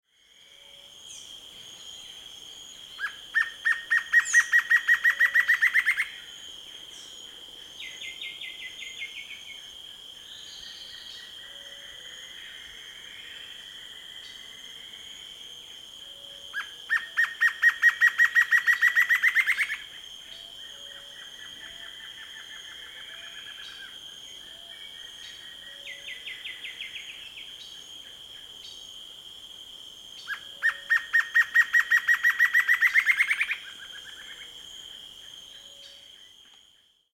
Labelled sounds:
Black-crested Antshrike (Sakesphorus canadensis)
- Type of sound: song
- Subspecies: canadensis
- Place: Awala-Yalimapo, digue, French Guiana
- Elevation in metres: 2
- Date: 2008-07-14
- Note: song of a male, natural recording